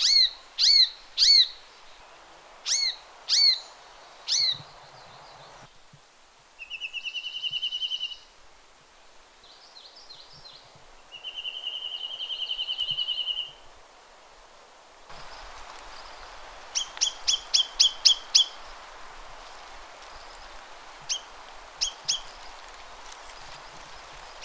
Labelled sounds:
Chinese Nuthatch (Sitta villosa)
- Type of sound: alarm call, call, song
- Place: Mikhaylovskiy rayon, Primorskiy kray, Russian Federation
- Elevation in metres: 190
- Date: 2016-05-30 15:00